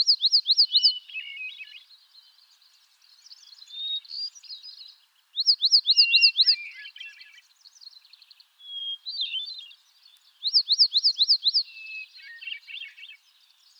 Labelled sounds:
Dark-eyed Junco (Junco hyemalis)
- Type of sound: song